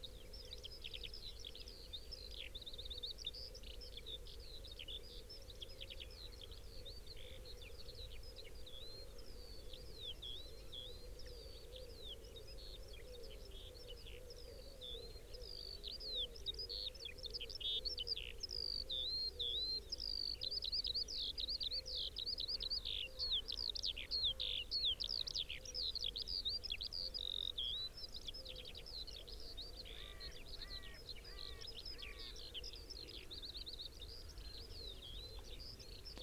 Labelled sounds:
Eurasian Skylark (Alauda arvensis)
- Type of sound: song